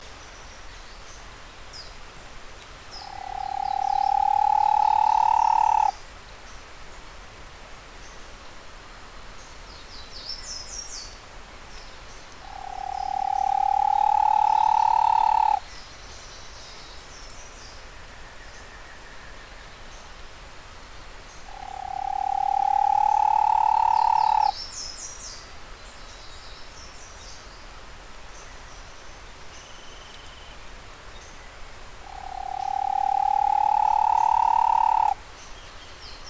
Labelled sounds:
White-breasted Tapaculo (Eleoscytalopus indigoticus)
- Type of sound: ID certainty 100%. (Archiv. tape 330 side B track 34 seq. A)